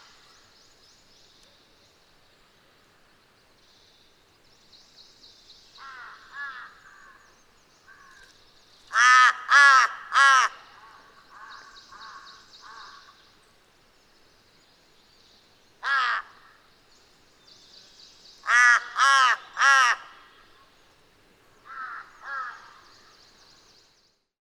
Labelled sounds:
Large-billed Crow (Corvus macrorhynchos)
- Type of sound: call